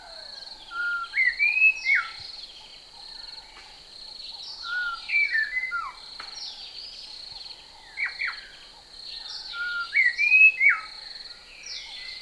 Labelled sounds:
Rufous-tailed Palm Thrush (Cichladusa ruficauda)
- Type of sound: song